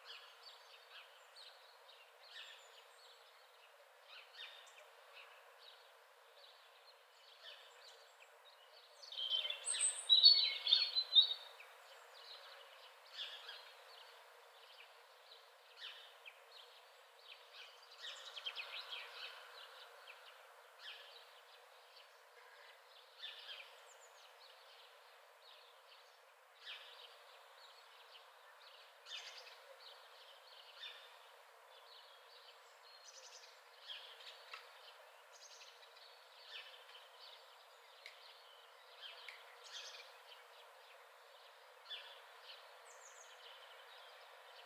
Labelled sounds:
House Sparrow (Passer domesticus)
- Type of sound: call